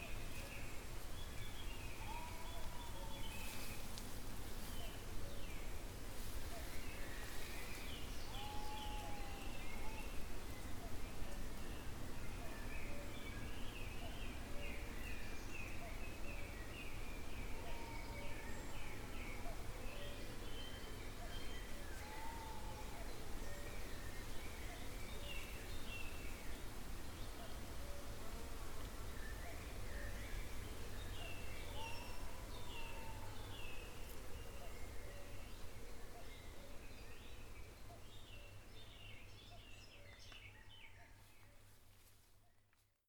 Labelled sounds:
Garden Warbler (Sylvia borin)
- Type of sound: song